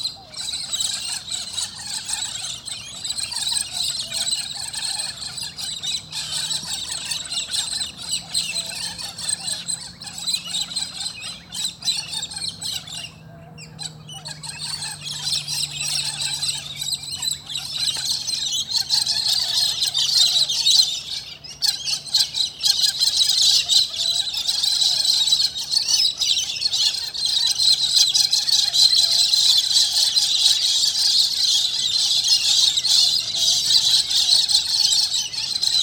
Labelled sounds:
Galah (Eolophus roseicapilla)
- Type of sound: call